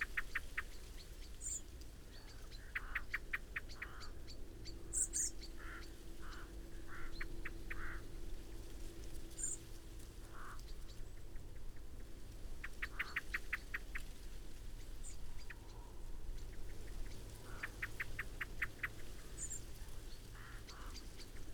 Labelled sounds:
Common Blackbird (Turdus merula)
- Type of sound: call